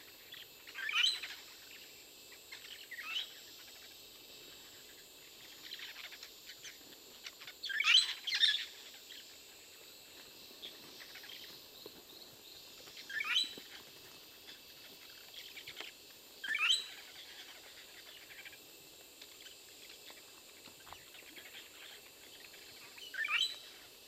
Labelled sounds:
Brown-hooded Parrot (Pyrilia haematotis)
- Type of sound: call